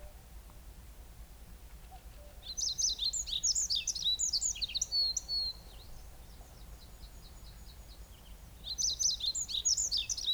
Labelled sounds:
Olive-backed Pipit (Anthus hodgsoni)
- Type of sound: song